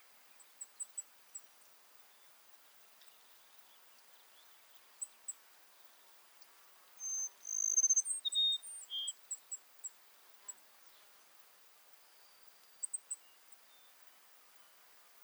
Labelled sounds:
Cassin's Sparrow (Peucaea cassinii)